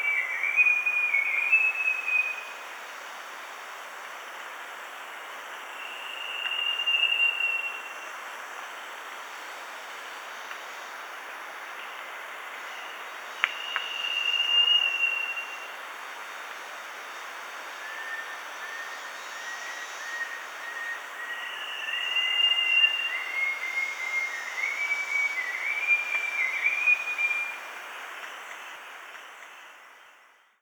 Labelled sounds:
Banded Bay Cuckoo (Cacomantis sonneratii)
- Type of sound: song